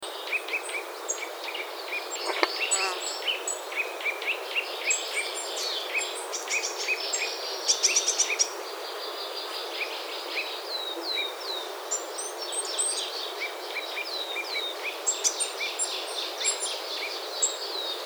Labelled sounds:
Eurasian Nuthatch (Sitta europaea)
- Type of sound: song
- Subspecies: amurensis
- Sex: male
- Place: Bishui National Nature Reserve area (2), Heilongjiang, China
- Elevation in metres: 300
- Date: 2012-07-06 08:50
- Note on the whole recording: In tall, natural mixed woodland along the river, in a mixed feeding flock fairly high in the canopy